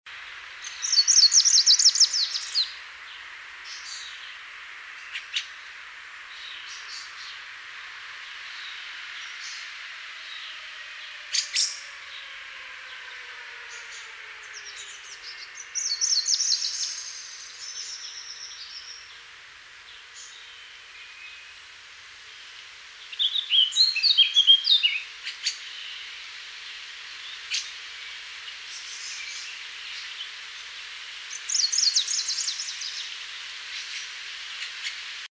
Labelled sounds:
Greenish Warbler (Phylloscopus trochiloides)
- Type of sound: song
- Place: Warsaw, Silesian Insurgents Park (Warszawa, Park Powstańców Śląskich), Poland
- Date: 2011-06-18 18:40